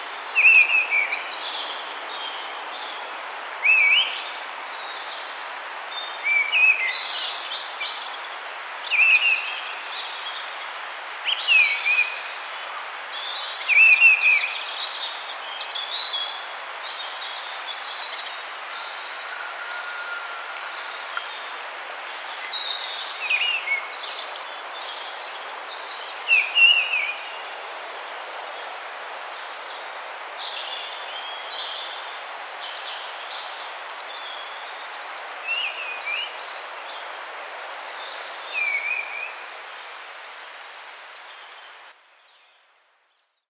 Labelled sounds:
Mistle Thrush (Turdus viscivorus)
- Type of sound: song